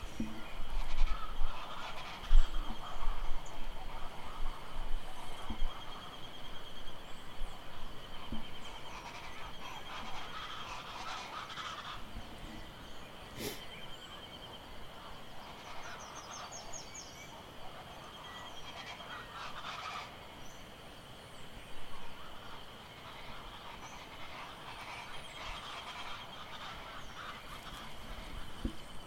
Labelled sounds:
Colombian Chachalaca (Ortalis columbiana)
- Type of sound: song